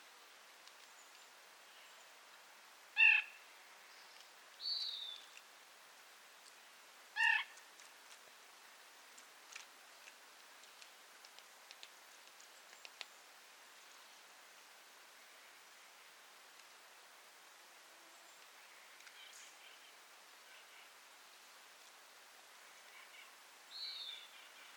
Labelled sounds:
White-breasted Nuthatch (Sitta carolinensis)
- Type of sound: call